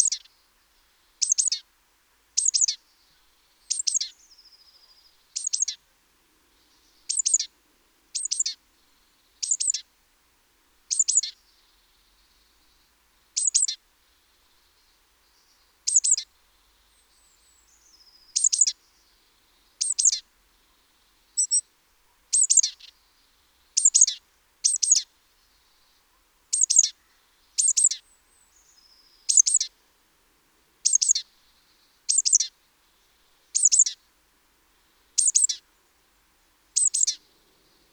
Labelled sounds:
Great Tit (Parus major)
- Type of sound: song